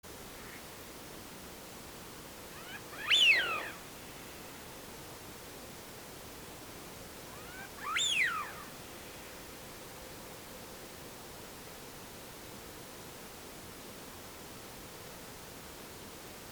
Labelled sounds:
Eurasian Wigeon (Mareca penelope)
- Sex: male
- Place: Momskiy Natsional'nyy Ulus, Sakha Republic, Russian Federation
- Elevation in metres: 500
- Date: 2021-06-12 22:00